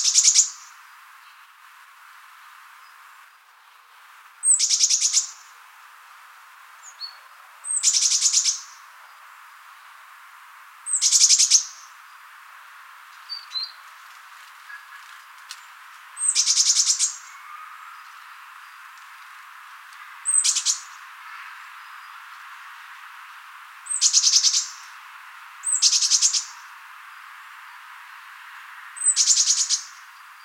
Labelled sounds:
Eurasian Blue Tit (Cyanistes caeruleus)
- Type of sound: call